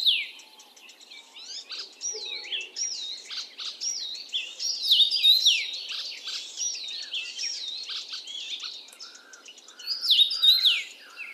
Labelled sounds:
Common Rosefinch (Carpodacus erythrinus)
- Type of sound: song